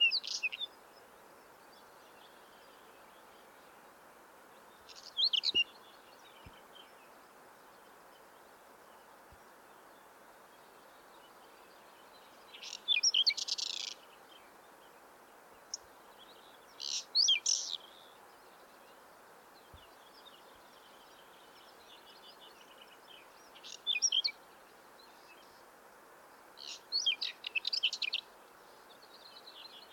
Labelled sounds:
Whinchat (Saxicola rubetra)
- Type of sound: song